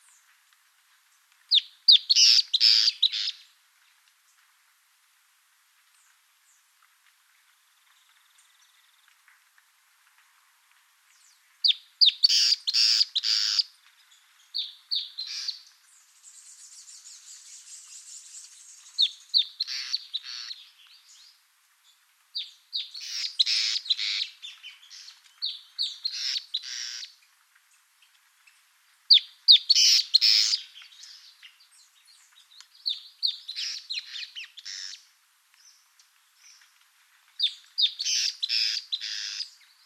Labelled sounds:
Streak-headed Antbird (Drymophila striaticeps)
- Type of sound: song
- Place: Bosque Shollet, Villa Rica-Oxapampa Road, Pasco, Peru
- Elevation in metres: 2400
- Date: 2015-06-07 08:00